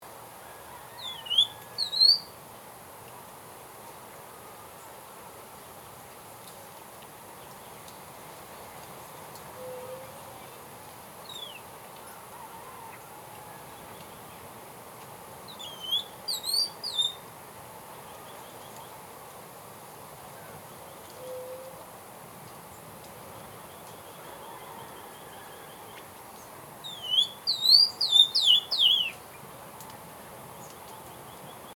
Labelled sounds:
Vermilion Cardinal (Cardinalis phoeniceus)
- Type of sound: song
- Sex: male
- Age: adult
- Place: Riohacha, La Guajira, Colombia
- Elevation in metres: 0
- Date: 2023-08-17 09:30
- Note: In dry scrub forest near feeders, about 3m away